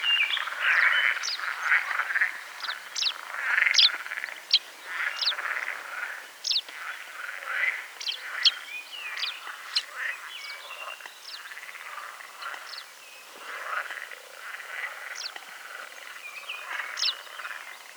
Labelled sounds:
Tawny Pipit (Anthus campestris)
- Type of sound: call, conversation calls, flight call
- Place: Rogliano, Haute-Corse, Corse, France
- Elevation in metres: 0
- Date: 2019-04-12 07:00